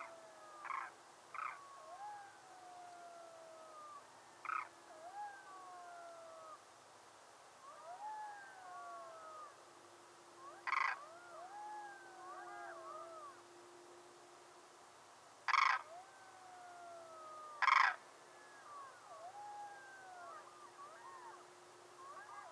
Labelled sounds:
Demoiselle Crane (Grus virgo)
- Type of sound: nocturnal flight call